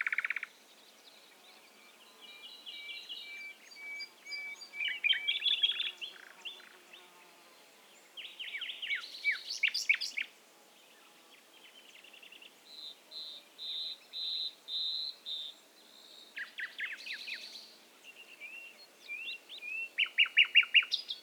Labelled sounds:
Common Nightingale (Luscinia megarhynchos)
- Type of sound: song